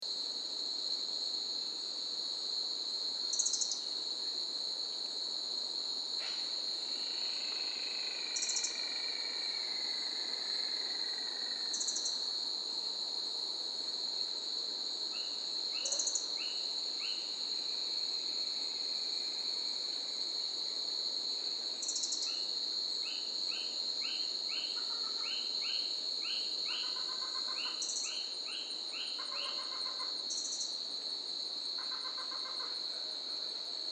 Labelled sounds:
Red-legged Crake (Rallina fasciata)
- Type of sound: call, song
- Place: Singapore central catchment reserve, Singapore
- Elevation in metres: 30
- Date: 2017-03-01 18:49
- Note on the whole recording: calling from wet undergrowth, first call is Asian Brown Flycatcher then a growling girrr call which I believe to be the 'waking-up' call of the Red-legged crake as it is the second time I have heard this vocalisation a few seconds before the standard Red-Legged Crake call (which continues for the rest of this recording)